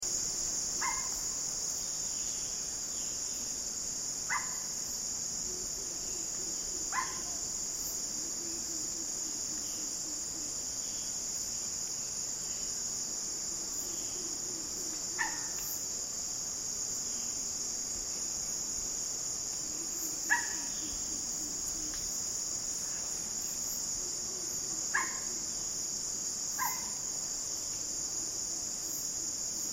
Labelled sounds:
Dusky Friarbird (Philemon fuscicapillus)